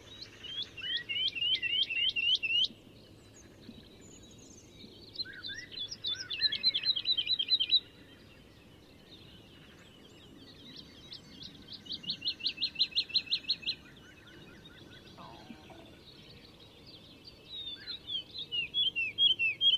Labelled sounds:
Woodlark (Lullula arborea)
- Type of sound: song